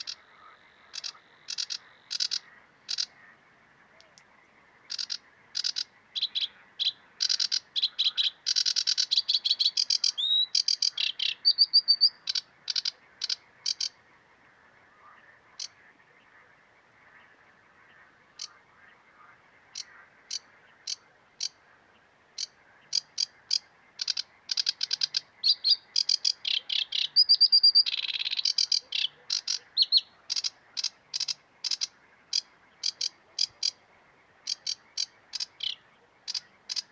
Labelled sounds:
Sedge Warbler (Acrocephalus schoenobaenus)